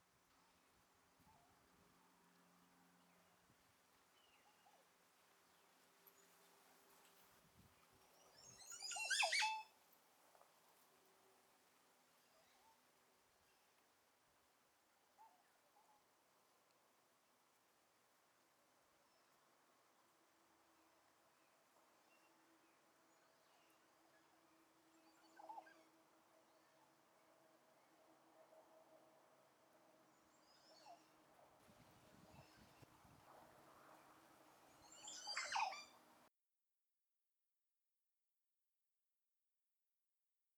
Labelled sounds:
Montezuma Oropendola (Psarocolius montezuma)
- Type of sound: song